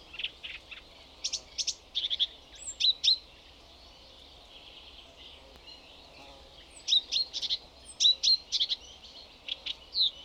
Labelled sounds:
Blyth's Reed Warbler (Acrocephalus dumetorum)
- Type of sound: song